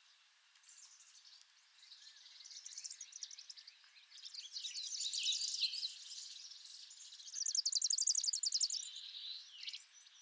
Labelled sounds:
Chipping Sparrow (Spizella passerina)
- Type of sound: subsong